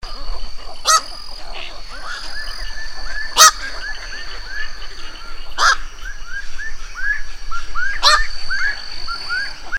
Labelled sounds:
Black-crowned Night Heron (Nycticorax nycticorax)
- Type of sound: flight call
- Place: Reserva Ecológica de Guapi Açu (REGUA), RJ, Brazil
- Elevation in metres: 30
- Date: 2014-09-08 18:05
- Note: Flight calls from bird circling over wetlands at dusk